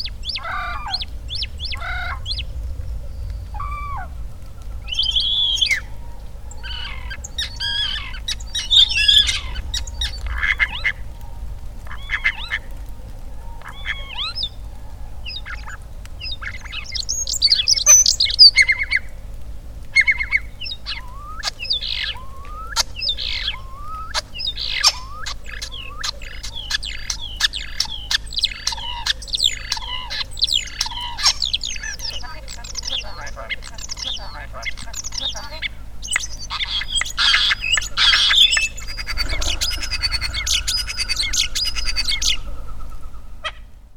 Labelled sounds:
Common Starling (Sturnus vulgaris)
- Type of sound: song